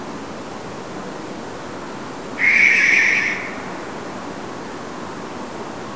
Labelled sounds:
Western Barn Owl (Tyto alba)
- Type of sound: call
- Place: Amersfoort, Amersfoort, Utrecht, Netherlands
- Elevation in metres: 10
- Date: 2017-04-04 23:05